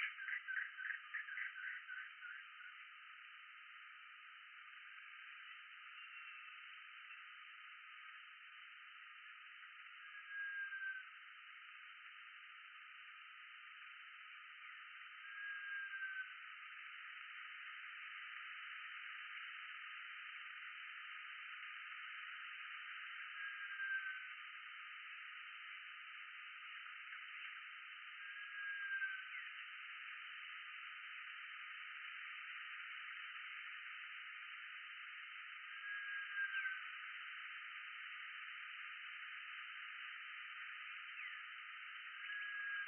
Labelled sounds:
Sunbittern (Eurypyga helias)
- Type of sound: song